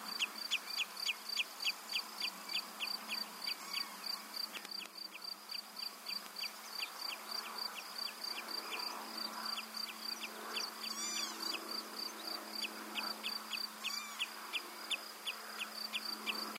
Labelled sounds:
Common Redshank (Tringa totanus)
- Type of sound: alarm call